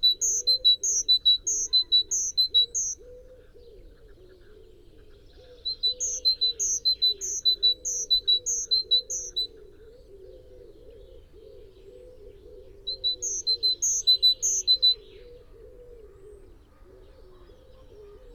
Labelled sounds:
Great Tit (Parus major)